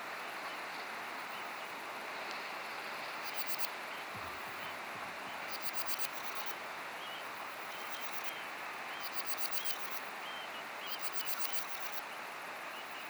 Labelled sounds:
Dunlin (Calidris alpina)